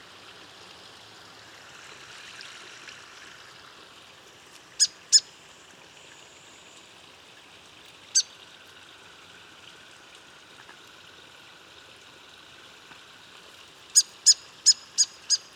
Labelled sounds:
Grey Fantail (Rhipidura albiscapa)
- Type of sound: call